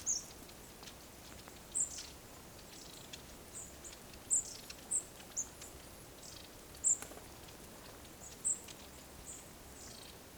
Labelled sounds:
Long-tailed Tit (Aegithalos caudatus)
- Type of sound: call